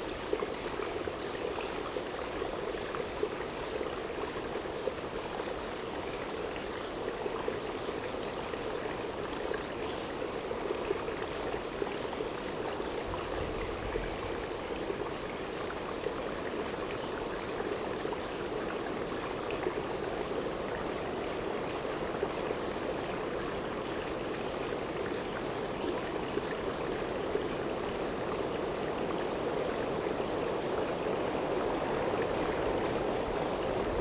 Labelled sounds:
Common Firecrest (Regulus ignicapilla)
- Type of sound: call